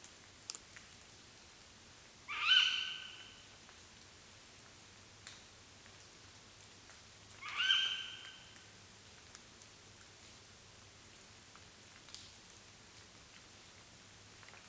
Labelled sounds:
Tawny Owl (Strix aluco)